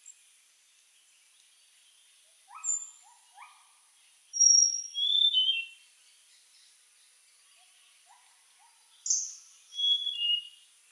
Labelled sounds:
Grey-chested Jungle Flycatcher (Cyornis umbratilis)